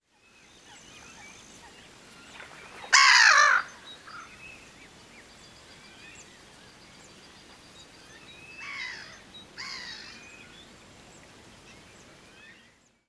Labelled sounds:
Black-headed Gull (Chroicocephalus ridibundus)
- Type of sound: flight call
- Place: Marjal dels Moros (Sagunt), Valencia, Comunidad Valenciana, Spain
- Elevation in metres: 0
- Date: 2020-06-23 09:05